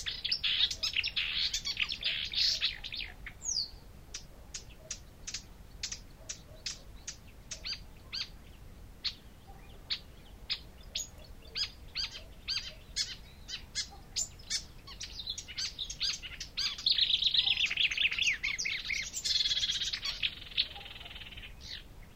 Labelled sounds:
Marsh Warbler (Acrocephalus palustris)
- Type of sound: song